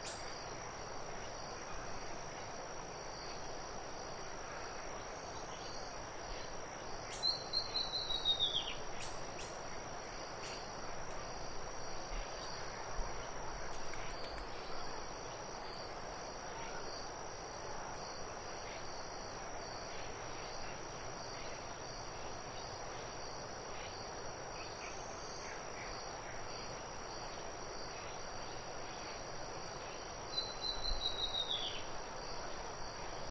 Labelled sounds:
Southern Chestnut-tailed Antbird (Sciaphylax hemimelaena)
- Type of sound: song